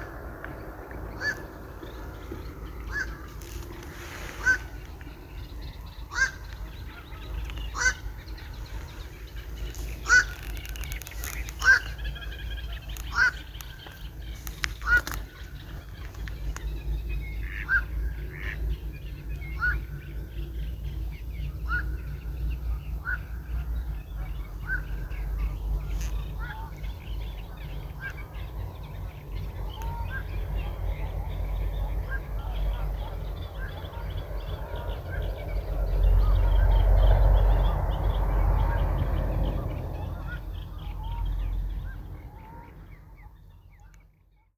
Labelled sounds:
Black-crowned Night Heron (Nycticorax nycticorax)